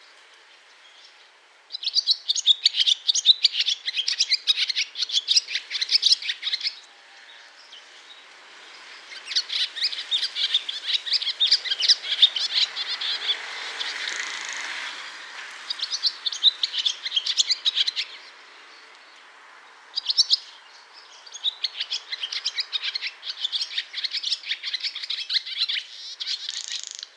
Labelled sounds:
Barn Swallow (Hirundo rustica)
- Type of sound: song
- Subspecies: corsicanus
- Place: Pianottoli-Caldarello, Corse-du-Sud, Corse, France
- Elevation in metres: 80
- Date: 2019-04-09 14:30